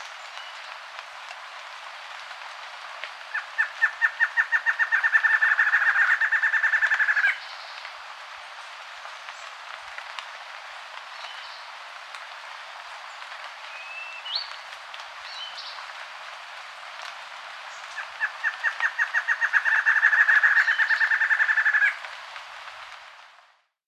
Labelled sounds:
Lined Antshrike (Thamnophilus tenuepunctatus)
- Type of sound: song